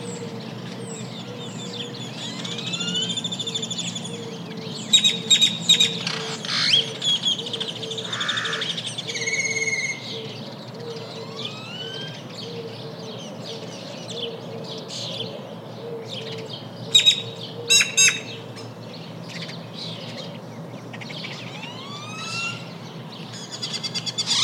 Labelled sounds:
Great-tailed Grackle (Quiscalus mexicanus)
- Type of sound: song